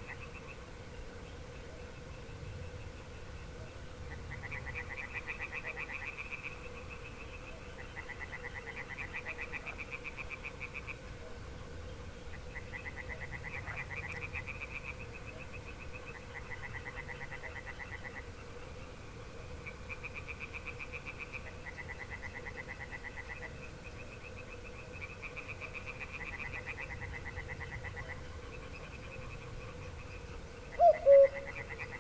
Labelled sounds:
Common Cuckoo (Cuculus canorus)
- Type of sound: song